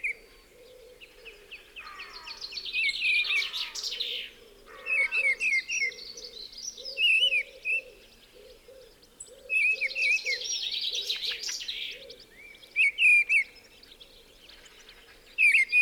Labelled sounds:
Mistle Thrush (Turdus viscivorus)
- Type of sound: song